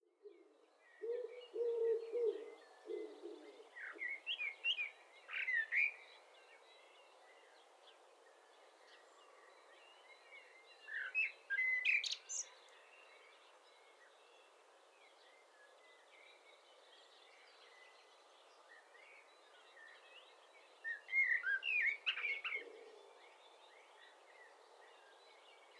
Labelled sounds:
Common Blackbird (Turdus merula)
- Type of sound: song
- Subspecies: merula
- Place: Hochdorf / Enz, Baden-Württemberg, Germany
- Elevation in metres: 360
- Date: 2022-03-20 07:42